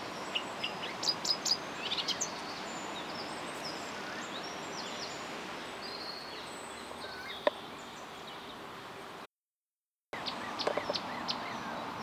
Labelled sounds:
Marsh Warbler (Acrocephalus palustris)
- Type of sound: song